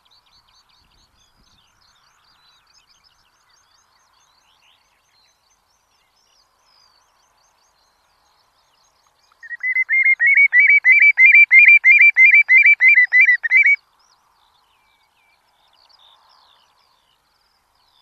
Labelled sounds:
Common Redshank (Tringa totanus)